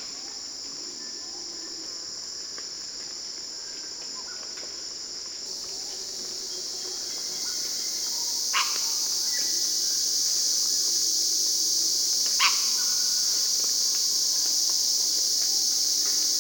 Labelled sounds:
Halmahera Paradise-crow (Lycocorax pyrrhopterus)
- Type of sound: call